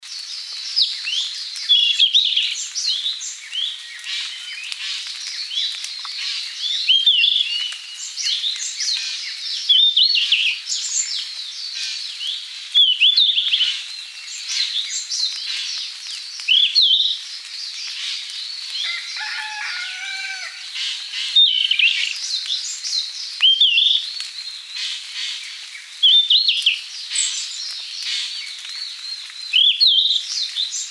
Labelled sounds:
Yellow-rumped Flycatcher (Ficedula zanthopygia)
- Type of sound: song
- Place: near Dongzhai Nature Reserve, Henan Province, China
- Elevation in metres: 120
- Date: 2014-06-15 05:30
- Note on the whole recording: Dawn song from a hidden site in bamboo next to a farmhouse